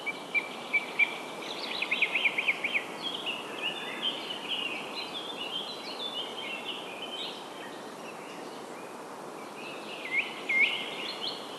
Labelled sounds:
Song Thrush (Turdus philomelos)
- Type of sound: song